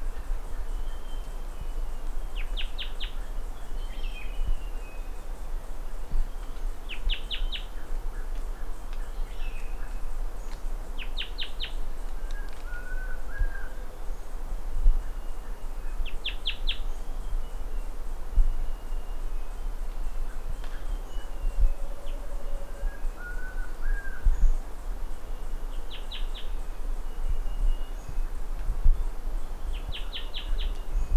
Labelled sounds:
Rufous-breasted Antpitta (Grallaricula leymebambae)
- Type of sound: call